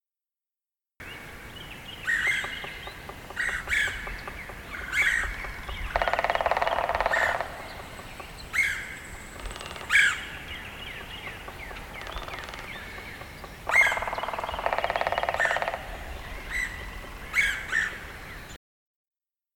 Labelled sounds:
Red-headed Woodpecker (Melanerpes erythrocephalus)
- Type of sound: drumming
- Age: adult
- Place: Mayo, Lafayette County, Florida, United States
- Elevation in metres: 10
- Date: 2022-03-27 08:45
- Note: Tapping after chasing episode, heard amidst much querr calling and drumming by multiple individuals. This was early season as pairs were reinforcing pair bonds and preparing cavities